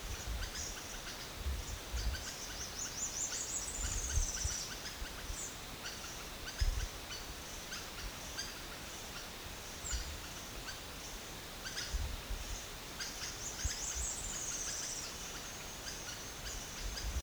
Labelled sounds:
Spot-winged Wood Quail (Odontophorus capueira)
- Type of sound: alarm call